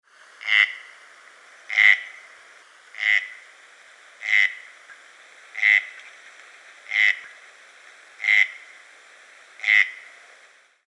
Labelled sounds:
Green-billed Toucan (Ramphastos dicolorus)
- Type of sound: song
- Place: Reserva Itabo, Itaipu, Paraguay
- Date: 2003-09-05